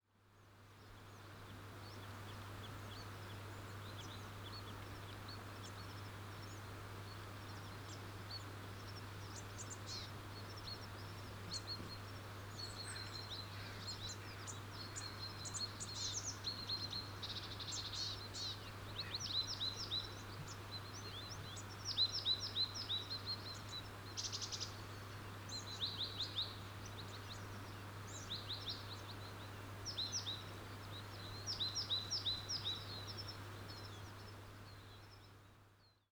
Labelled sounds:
Grey-headed Chickadee (Poecile cinctus)
- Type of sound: call, flight call
- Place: Hällögern; Västerbotten, Sweden
- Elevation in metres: 20
- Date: 2022-10-01 08:00
- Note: Bird passing overhead on diurnal migration